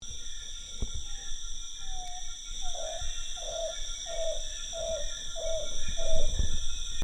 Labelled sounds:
Bare-cheeked Trogon (Apaloderma aequatoriale)
- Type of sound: song
- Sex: male
- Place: Chimpanzee Camp, Korup National Park, Cameroon
- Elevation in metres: 160
- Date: 2015-03-12 08:00
- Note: Calling approximately 8 meters from me in the understory of the canopy. Fairly open ridgetop primary rainforest near Big Boulder above Chimpanzee Camp. While not audible in this recording, it was countersinging to another individual further down the ridge